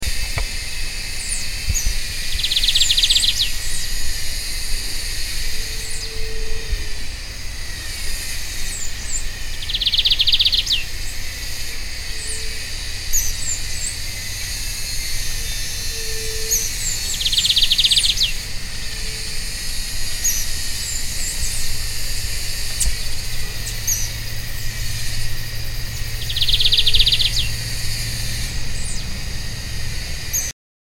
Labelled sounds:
Lined Seedeater (Sporophila lineola)
- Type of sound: song
- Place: Taquarivaí, Taquarivaí, São Paulo, Brazil
- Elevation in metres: 600
- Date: 2013-01-20 10:30